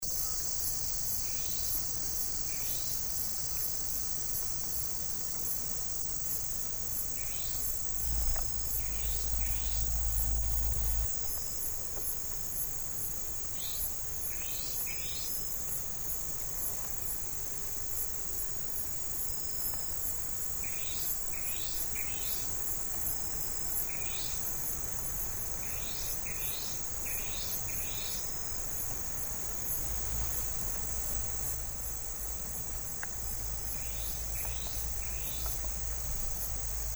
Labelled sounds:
Moluccan Flycatcher (Myiagra galeata)
- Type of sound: call
- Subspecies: galeata
- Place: Foli, Halmahera, Indonesia
- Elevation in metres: 150
- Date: 2011-08-21 09:00